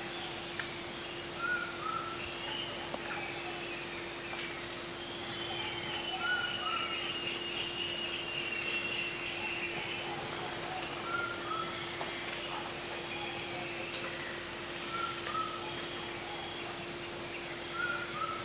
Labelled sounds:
Large-headed Flatbill (Ramphotrigon megacephalum)
- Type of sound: call